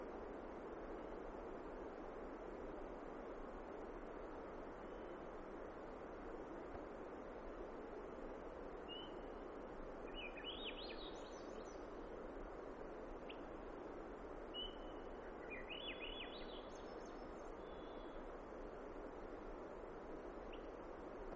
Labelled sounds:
Swainson's Thrush (Catharus ustulatus)
- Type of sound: song
- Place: Walker Lake North, Alaska, United States
- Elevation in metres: 214
- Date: 2014-07-03